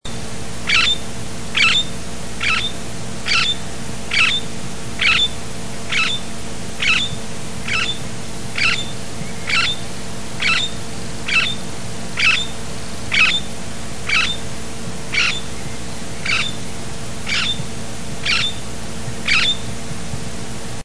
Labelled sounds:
Blue-headed Parrot (Pionus menstruus)
- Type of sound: song
- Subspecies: reichenowi
- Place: Estação Ecológica de Murici, Alagoas, Brazil
- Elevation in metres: 650
- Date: 2003-09-23